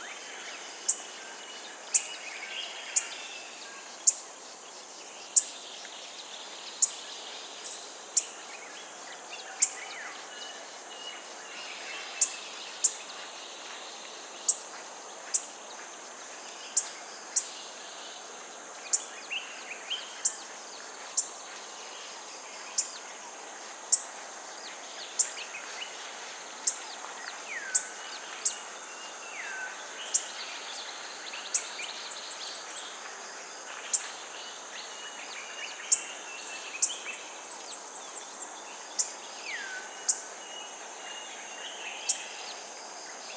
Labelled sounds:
Orange-bellied Flowerpecker (Dicaeum trigonostigma)
- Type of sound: song